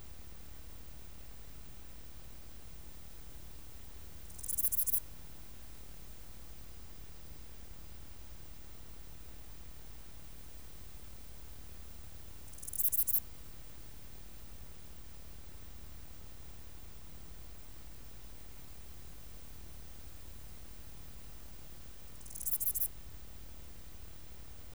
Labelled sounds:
Zapatero's Saddle Bush-cricket (Albarracinia zapaterii)
- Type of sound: calling song
- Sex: male
- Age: adult
- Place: Teruel, Sierra de Penaroya, Spain
- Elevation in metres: 1900
- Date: 1980-10-03
- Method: studio recording
- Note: Filename: edza8009_125.wav; light: position-detection lamp; tape no.: R80-6